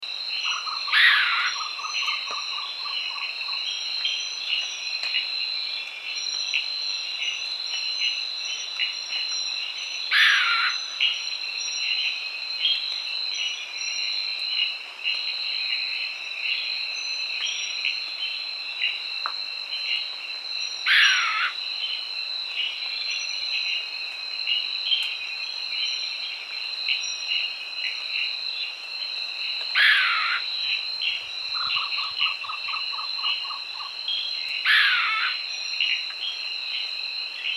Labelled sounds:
Sri Lanka Frogmouth (Batrachostomus moniliger)
- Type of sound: call?
- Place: Sinharaja NP, Ratnapura, Sri Lanka
- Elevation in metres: 500
- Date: 2014-12-12